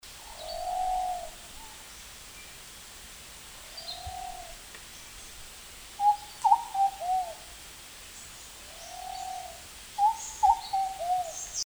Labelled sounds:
Short-billed Pigeon (Patagioenas nigrirostris)
- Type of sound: song
- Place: Puerto Viejo de Sarapiqui, Sarapiqui, Heredia Province, Costa Rica
- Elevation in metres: 70
- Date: 2014-05-17 16:00